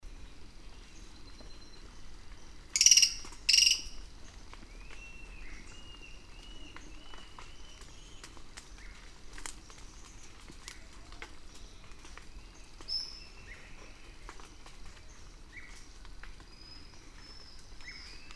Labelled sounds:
Drab-breasted Bamboo Tyrant (Hemitriccus diops)
- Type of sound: song
- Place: Boa Nova, BA - wet forest, Brazil
- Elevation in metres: 700
- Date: 2002-07-23 07:44